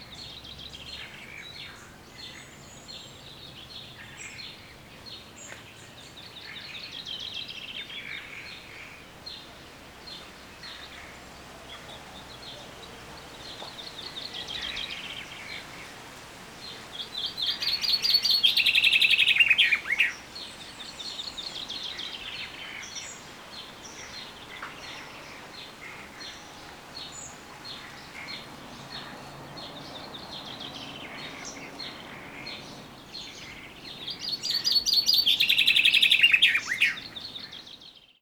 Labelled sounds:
Common Chaffinch (Fringilla coelebs)
- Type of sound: song